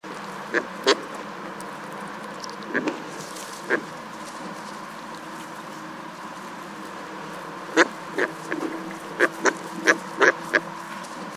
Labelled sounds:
Brant Goose (Branta bernicla)
- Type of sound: call
- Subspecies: bernicla
- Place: Półwysep Helski, Poland
- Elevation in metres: 0
- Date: 2018-10-06 16:50